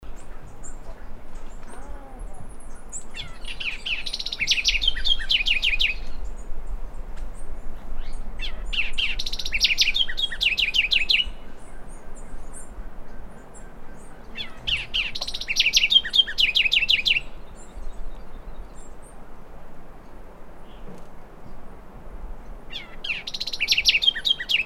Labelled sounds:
House Wren (Troglodytes aedon)
- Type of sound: song
- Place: SFF Iguaque, sector Carrizal, Colombia
- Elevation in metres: 2900
- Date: 2018-07-12 08:36